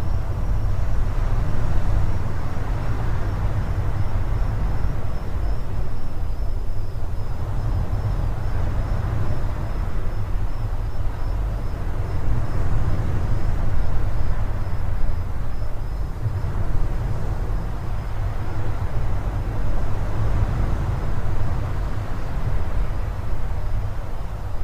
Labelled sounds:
White-rumped Swift (Apus caffer)